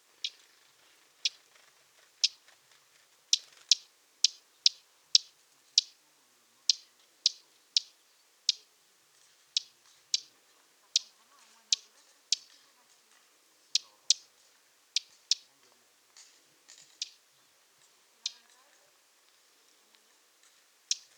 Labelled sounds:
Dusky Warbler (Phylloscopus fuscatus)
- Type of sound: call